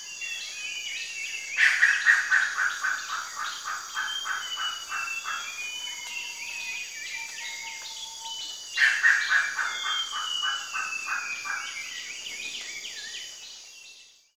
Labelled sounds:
Malayan Peacock-Pheasant (Polyplectron malacense)
- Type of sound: call